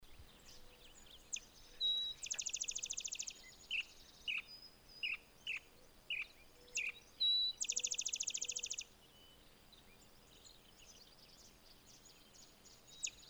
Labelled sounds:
Rufous-winged Sparrow (Peucaea carpalis)
- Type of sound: song
- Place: Buenos Aires National Wildlife Refuge, Pima County, Arizona, United States
- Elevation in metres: 1000
- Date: 2010-08-11 05:37